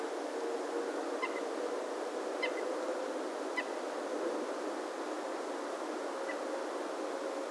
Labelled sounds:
Common Moorhen (Gallinula chloropus)
- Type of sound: aberrant, flight call, nocturnal flight call
- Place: Arrondissement de Caen (near Feuguerolles-Bully), Calvados, Normandie, France
- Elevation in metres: 60
- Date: 2024-02-12 05:53